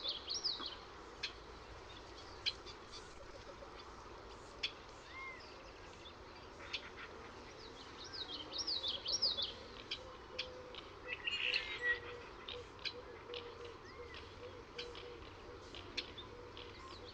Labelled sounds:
Least Bittern (Ixobrychus exilis)
- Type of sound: song